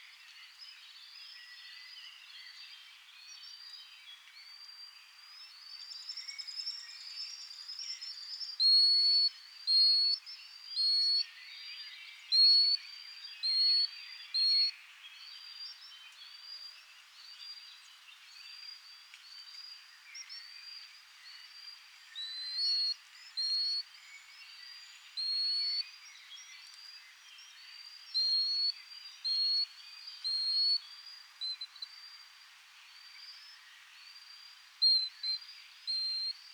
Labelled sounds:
Common Sandpiper (Actitis hypoleucos)